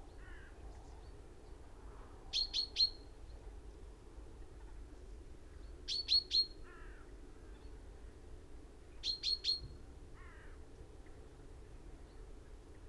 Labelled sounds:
Common Chaffinch (Fringilla coelebs)